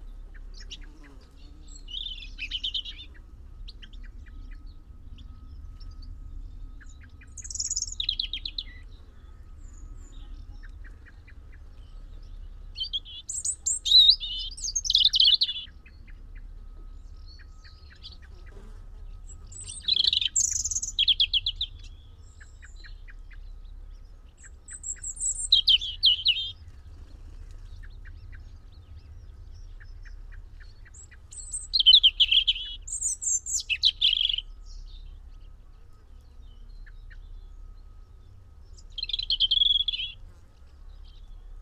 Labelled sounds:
European Robin (Erithacus rubecula)
- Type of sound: song